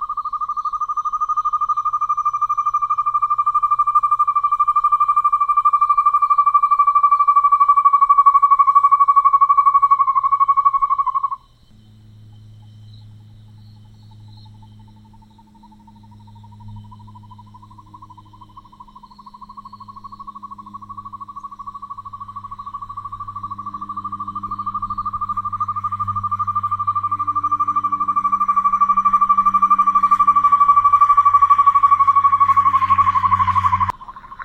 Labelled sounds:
Asian Barred Owlet (Glaucidium cuculoides)
- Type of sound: song